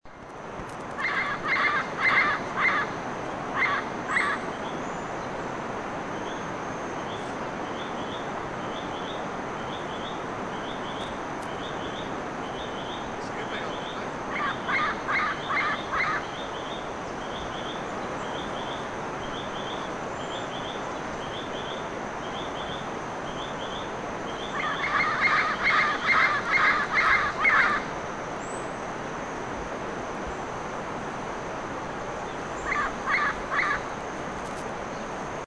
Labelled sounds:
Yellow-crowned Amazon (Amazona ochrocephala)
- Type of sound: call
- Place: Portel, state of Pará, Brazil
- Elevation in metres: 100
- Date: 2007-02-16 08:00
- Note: varzea forest